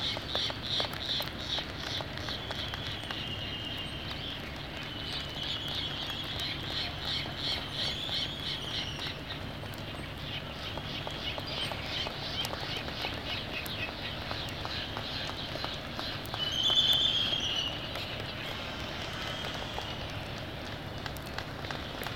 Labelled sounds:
Laysan Albatross (Phoebastria immutabilis)